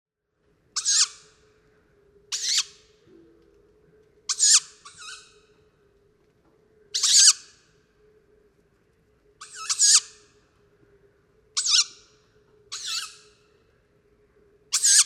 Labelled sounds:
Tawny Owl (Strix aluco)
- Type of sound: begging call
- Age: juvenile
- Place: Powiat bełchatowski, województwo łódzkie, Poland
- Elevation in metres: 200
- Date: 2020-06-09 22:30
- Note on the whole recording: With dedication to Piotr Dębowski and his car